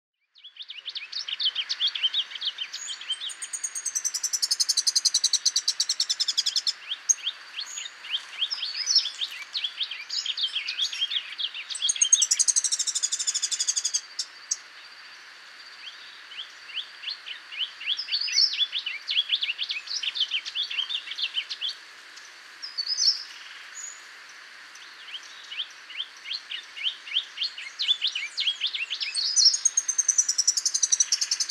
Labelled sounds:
Chiriqui Yellowthroat (Geothlypis chiriquensis)
- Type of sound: call, song
- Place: Volcán lakes area, Panama
- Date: 2015-03-01 8:00